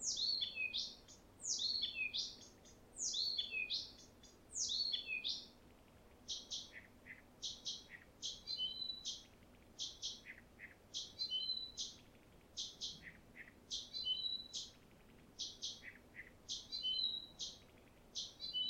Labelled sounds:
Blyth's Reed Warbler (Acrocephalus dumetorum)
- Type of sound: song